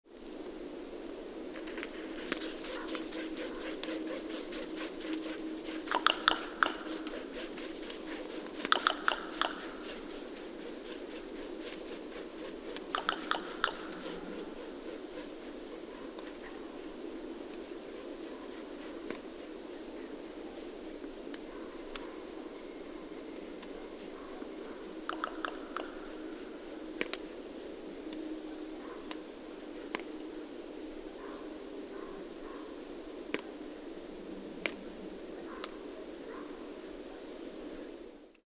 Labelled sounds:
Northern Raven (Corvus corax)
- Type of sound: song
- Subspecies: corax
- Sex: male
- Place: Gmina Leoncin, Nowy Dwór Mazowiecki County, Masovian Voivodeship, Poland
- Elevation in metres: 70
- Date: 2016-03-15 15:30
- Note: Male taking of the nest with usual attractive call trying to attracting the female to the nest- in the background